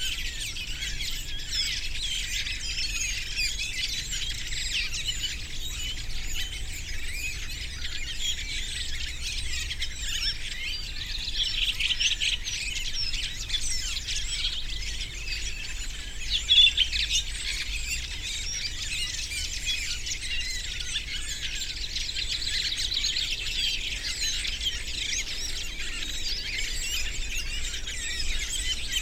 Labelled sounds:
Redwing (Turdus iliacus)
- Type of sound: call